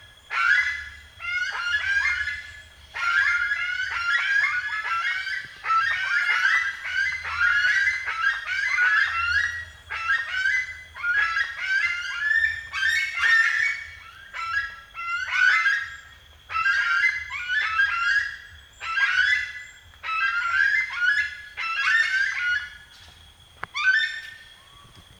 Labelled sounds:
Chestnut-winged Chachalaca (Ortalis garrula)
- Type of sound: call